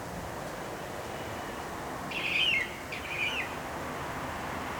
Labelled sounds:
Water Rail (Rallus aquaticus)
- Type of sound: nocturnal flight call
- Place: Wijk bij Duurstede, Utrecht, Netherlands
- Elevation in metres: 4
- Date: 2020-03-16 20:51